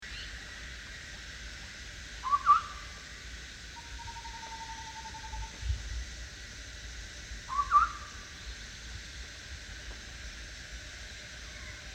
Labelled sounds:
Sunda Scimitar Babbler (Pomatorhinus bornensis)
- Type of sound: song
- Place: Danum Valley, Sabah, Borneo, Malaysia
- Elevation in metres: 240